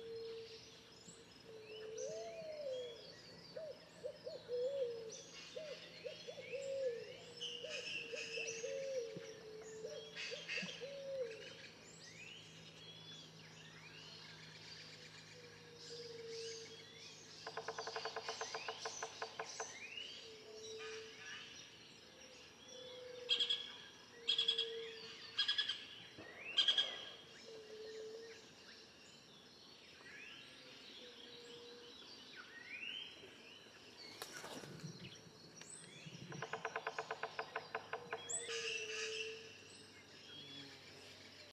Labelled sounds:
Golden-cheeked Woodpecker (Melanerpes chrysogenys)
- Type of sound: call, drumming
- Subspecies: chrysogenys
- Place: Tecuitata (pueblo), Nayarit, Mexico
- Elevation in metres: 400
- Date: 2019-04-28 06:55
- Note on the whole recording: not seen actually drumming